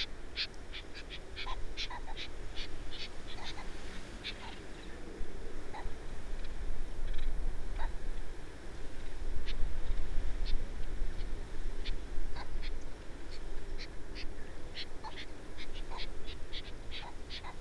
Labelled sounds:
Red-legged Partridge (Alectoris rufa)
- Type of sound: call